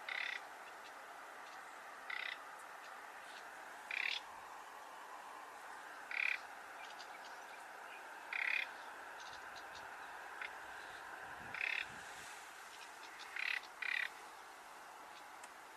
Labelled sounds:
Common Nightingale (Luscinia megarhynchos)
- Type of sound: alarm call